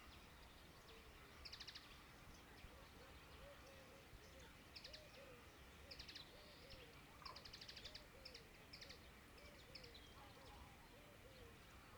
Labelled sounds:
Common Linnet (Linaria cannabina)
- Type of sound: call
- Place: Gmina Milicz (near Wrocławice), milicki, Województwo dolnośląskie, Poland
- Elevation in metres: 110
- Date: 2018-08-15 05:30